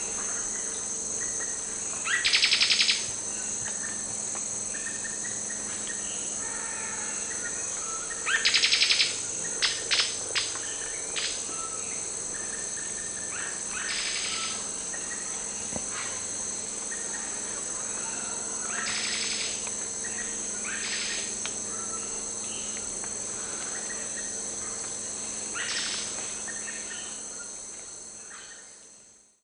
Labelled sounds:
Bluish-slate Antshrike (Thamnomanes schistogynus)
- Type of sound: call